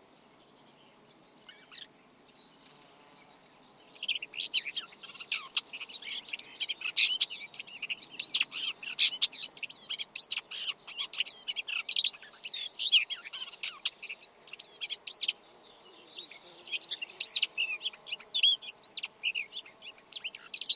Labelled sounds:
Red-backed Shrike (Lanius collurio)